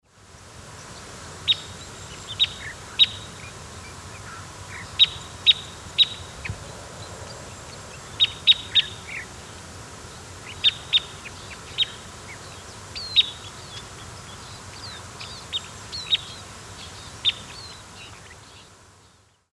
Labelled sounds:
Parrot Crossbill (Loxia pytyopsittacus)
- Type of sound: call
- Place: Bunken Plantage, Hulsig, Skagen, Frederikshavn Municipality, North Denmark Region, Denmark
- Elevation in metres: 20
- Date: 2018-10-15 12:00
- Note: Also a subsinging male is heard. Mono. Røde NTG-3 & MixPre-3